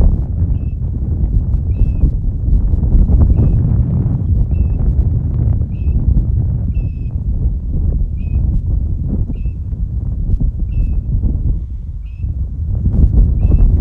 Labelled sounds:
Loggerhead Shrike (Lanius ludovicianus)
- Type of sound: call